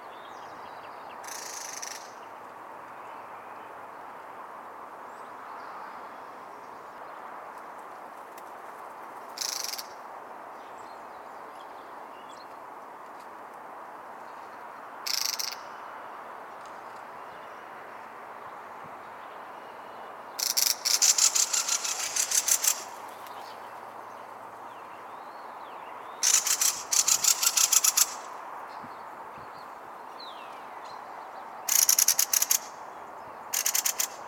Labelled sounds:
Mistle Thrush (Turdus viscivorus)
- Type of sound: call